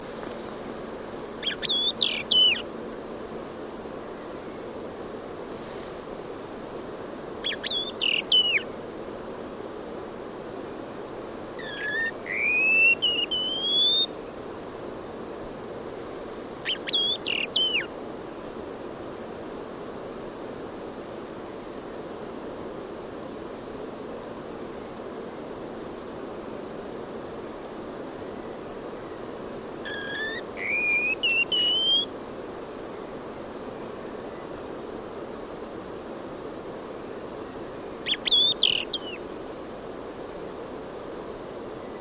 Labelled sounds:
Wallcreeper (Tichodroma muraria)
- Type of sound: call, song
- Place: Arbéost, Hautes-Pyrénées, Occitanie, France
- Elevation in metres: 1400
- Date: 2019-03-27 08:00